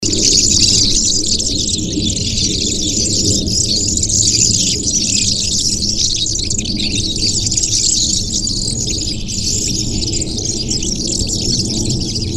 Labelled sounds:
Corn Bunting (Emberiza calandra)
- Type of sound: call, flight call
- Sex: female, male
- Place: Ryedale District (near West Lutton), North Yorkshire, England, United Kingdom
- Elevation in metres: 90
- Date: 2010-02-20 08:00
- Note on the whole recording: Corn bunting roost ... parabolic ... jet and ... birds scarers